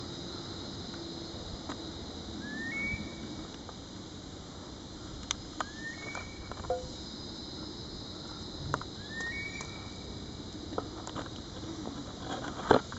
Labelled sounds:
Changeable Hawk-Eagle (Nisaetus cirrhatus)
- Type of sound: flight call
- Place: MACRITCHIE NATURE TRAIL, Singapore
- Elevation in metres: 0
- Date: 2012-01-10
- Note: MAYBE CALL FROM EAGLE DURING FLIGHT, THE NEST IS 20-30M AWAY FROM THE TREE WE SCALE AT 40M